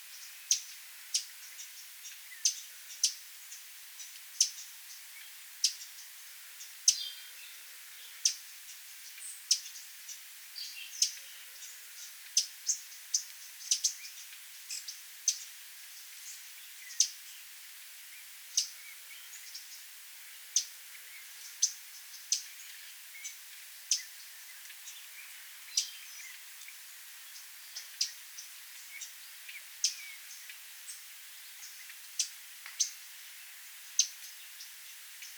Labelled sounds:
Ovenbird (Seiurus aurocapilla)
- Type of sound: call
- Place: Tlalpan (near Ciudad de México), Ciudad de México, Mexico
- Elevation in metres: 2300
- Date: 2020-10-31 07:00